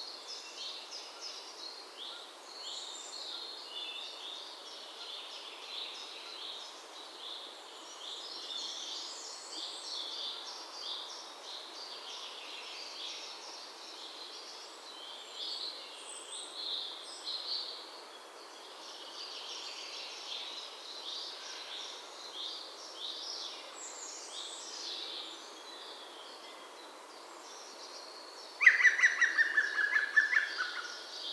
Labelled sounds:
European Green Woodpecker (Picus viridis)